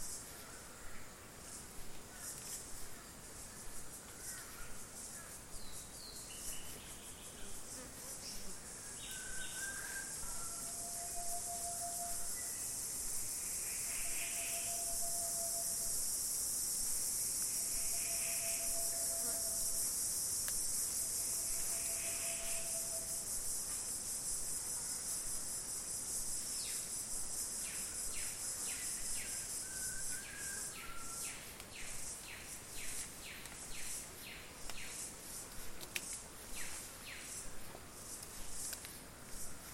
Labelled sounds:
Red-tailed Bristlebill (Bleda syndactylus)